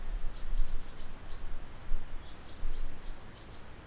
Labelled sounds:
Common Chaffinch (Fringilla coelebs)
- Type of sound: call
- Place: Plévin, Côtes-d'Armor, Bretagne, France
- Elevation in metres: 190
- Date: 2019-08-16 07:30